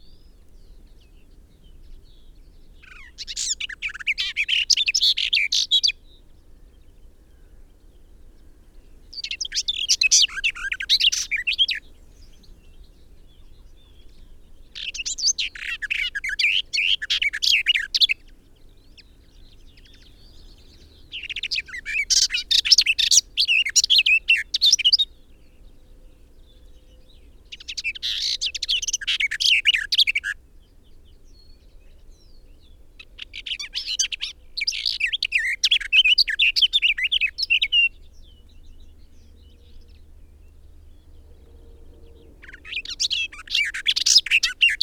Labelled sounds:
Garden Warbler (Sylvia borin)
- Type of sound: song